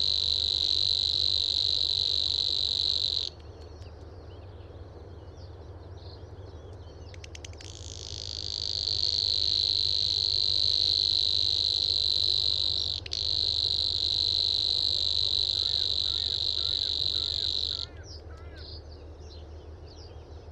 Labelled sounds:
Savi's Warbler (Locustella luscinioides)
- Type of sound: song